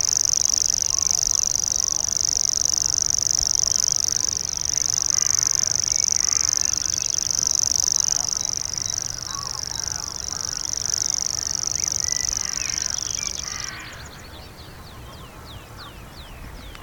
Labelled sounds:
Common Grasshopper Warbler (Locustella naevia)
- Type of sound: song